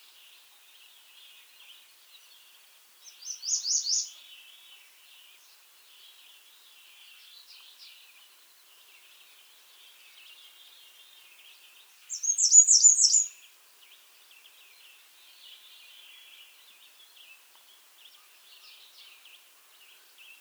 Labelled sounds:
American Redstart (Setophaga ruticilla)
- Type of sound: song